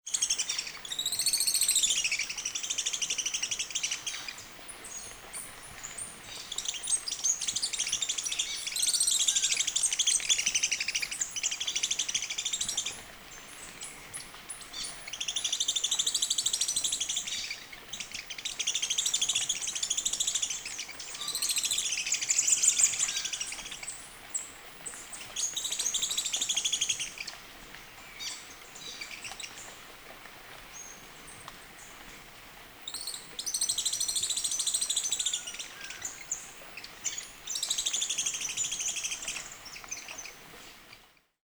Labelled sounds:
White-tailed Tyrannulet (Mecocerculus poecilocercus)
- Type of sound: call
- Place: Tandayapa Valley, Pichincha, Ecuador
- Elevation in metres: 1800
- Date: 2012-02-02 9:45
- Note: Natural vocalization, two birds facing off